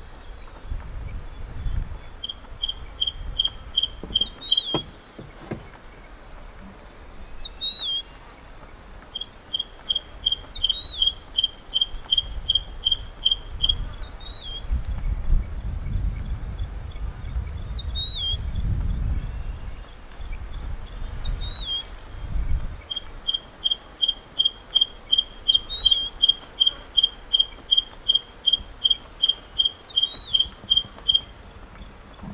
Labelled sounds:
Neddicky (Cisticola fulvicapilla)
- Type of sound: call